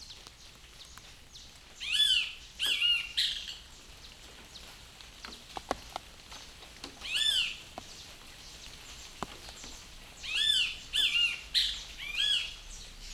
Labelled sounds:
Great Kiskadee (Pitangus sulphuratus)
- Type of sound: song